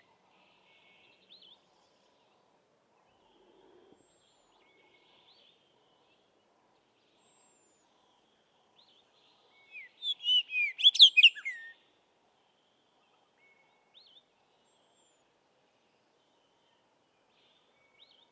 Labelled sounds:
Cape Rock Thrush (Monticola rupestris)
- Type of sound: song